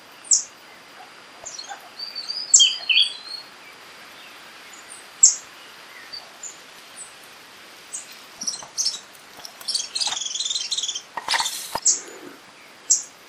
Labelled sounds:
Black-tailed Myiobius (Myiobius atricaudus)
- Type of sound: alarm call, song
- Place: Resende, Rio de Janeiro, Brazil
- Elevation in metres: 800
- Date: 2021-09-23 11:19